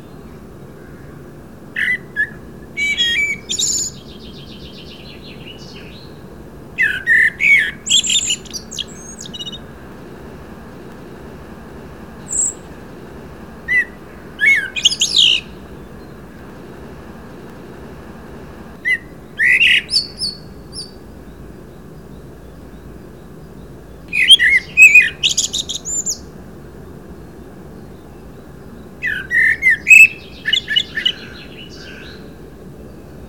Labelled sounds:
Common Blackbird (Turdus merula)
- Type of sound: song